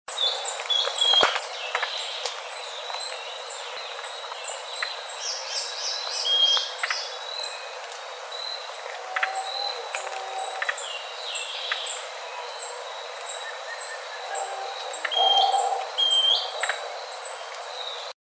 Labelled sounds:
Loja Tyrannulet (Zimmerius flavidifrons)
- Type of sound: call, song
- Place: Campo Verde, Tumbes, Peru
- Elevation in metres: 750
- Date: 2009-06-18 06:30
- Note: Natural vocalizations at dawn from unseen bird (different individual than XC399588, XC399589) in semi-humid tropical forest